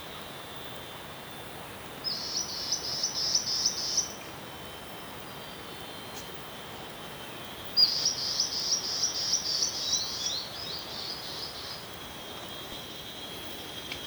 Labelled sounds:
Rufous-tailed Antbird (Drymophila genei)
- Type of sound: song
- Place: Trilha da torre, Bananal, São Paulo, Brazil
- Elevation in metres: 1400
- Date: 2022-03-01 09:10